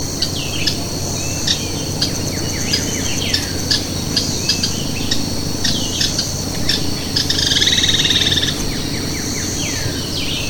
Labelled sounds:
Dark-breasted Spinetail (Synallaxis albigularis)
- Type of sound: call, song
- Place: Requena: sendero a Contamanía, Peru
- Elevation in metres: 100
- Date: 2014-09-22 05:56
- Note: ID certainty 99%